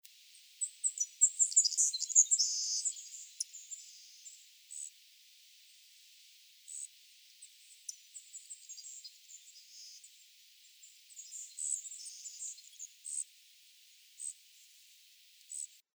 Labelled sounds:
Savannah Sparrow (Passerculus sandwichensis)
- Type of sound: call, song
- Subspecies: sanctorum
- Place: Isla San Benito Oeste, Baja California, Mexico
- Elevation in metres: 10
- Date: 2019-02-09 11:15
- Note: song from a different adult from 11:04 and 11:14 recordings, but possibly one recorded earlier; singing from a 1 m boulder, the typical song perch; includes some soft, buzzy chatter